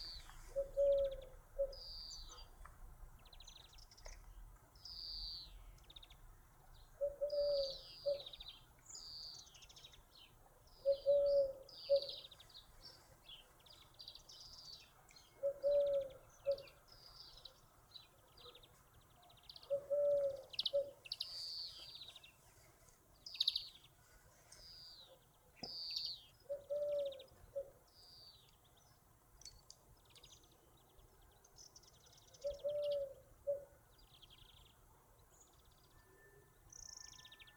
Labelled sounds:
Eurasian Collared Dove (Streptopelia decaocto)
- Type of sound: call